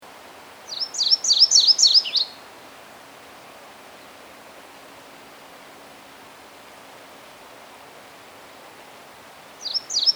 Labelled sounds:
MacGillivray's Warbler (Geothlypis tolmiei)
- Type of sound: song
- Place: Tilden Regional Park (near Orinda), Contra Costa County, California, United States
- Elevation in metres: 550
- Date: 2020-05-02 07:00